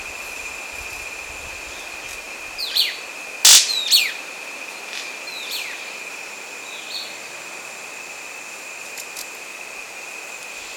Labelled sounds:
White-collared Manakin (Manacus candei)
- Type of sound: song
- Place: Bijagua de Upala, Provincia de Alajuela, Costa Rica
- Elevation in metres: 500
- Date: 2019-03-10 08:00